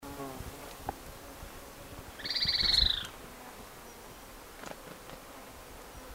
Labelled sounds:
Perija Tapaculo (Scytalopus perijanus)
- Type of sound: call
- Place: Cesar. Manaure, Serranía de Perijá, Páramo de Sabana Rubia, Colombia
- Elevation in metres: 3000
- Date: 2015-03-31 08:30